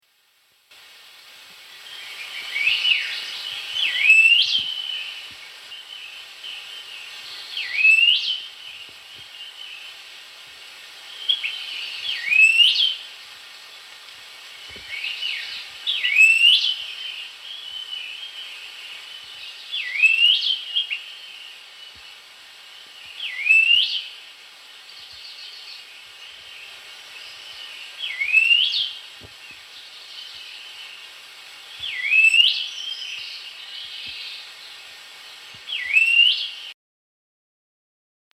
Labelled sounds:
Blue-winged Laughingthrush (Trochalopteron squamatum)
- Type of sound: song
- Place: Mount Victoria, Myanmar